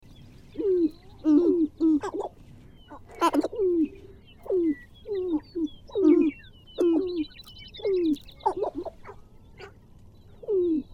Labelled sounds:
Sharp-tailed Grouse (Tympanuchus phasianellus)
- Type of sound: lekking
- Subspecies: columbianus
- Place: Trapper Mine, Moffat Co., Colorado, United States
- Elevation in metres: 1840
- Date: 2011-05-03 06:30
- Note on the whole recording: Lekking sounds from multiple birds; in this cut mostly booming and clucking from a pair of close birds, with other sounds from further birds in the background